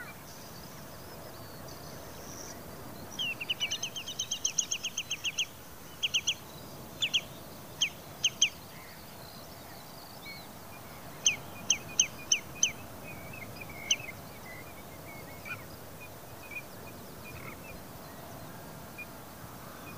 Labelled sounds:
Lesser Yellowlegs (Tringa flavipes)
- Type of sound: alarm call, flight call
- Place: Coddstown, Wexford, County Wexford, Ireland
- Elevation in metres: 0
- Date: 2022-04-17 06:30